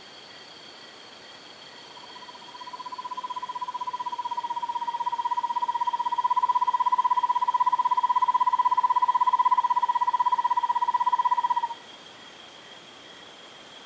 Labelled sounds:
Buff-fronted Owl (Aegolius harrisii)
- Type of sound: song
- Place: Itapecerica, Minas Gerais, Brazil
- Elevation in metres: 850
- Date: 2013-04-28 19:30